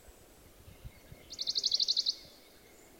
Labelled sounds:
Western Bonelli's Warbler (Phylloscopus bonelli)
- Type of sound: song
- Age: adult
- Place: Alt Camp (near Querol), Tarragona, Catalonia, Spain
- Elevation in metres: 460
- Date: 2023-03-23 09:00